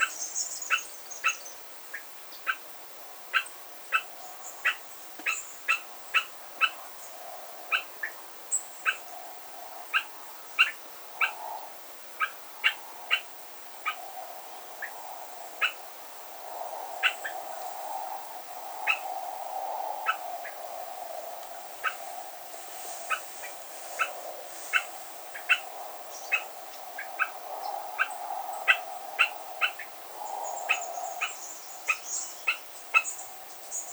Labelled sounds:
Australian Crake (Porzana fluminea)